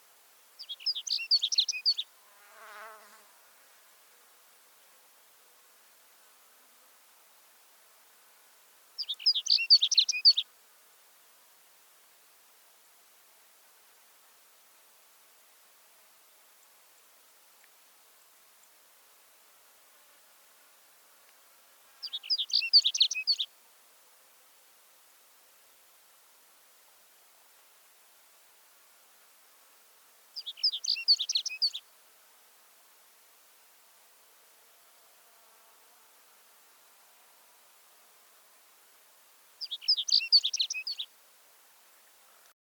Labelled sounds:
Bell's Sparrow (Artemisiospiza belli)
- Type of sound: song